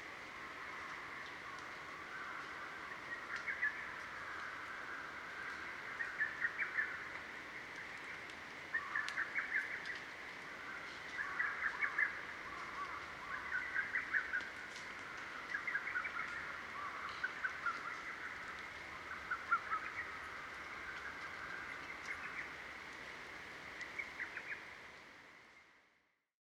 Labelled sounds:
Lesser Cuckoo (Cuculus poliocephalus)